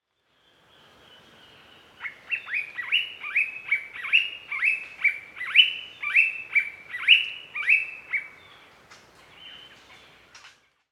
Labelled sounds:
Tawny-breasted Honeyeater (Xanthotis flaviventer)
- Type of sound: song
- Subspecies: filiger
- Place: Old Coen Track, Iron Range National Park, Queensland, Australia
- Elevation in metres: 40
- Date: 2018-08-27 08:30